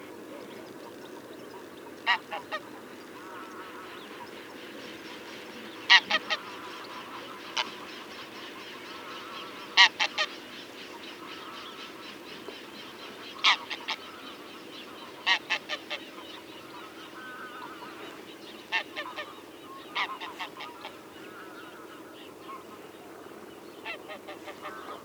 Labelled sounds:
Greylag Goose (Anser anser)
- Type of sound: flight call
- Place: Località Spergolaia, Alberese, Grosseto, Italy
- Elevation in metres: 0
- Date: 2007-12-21 07:30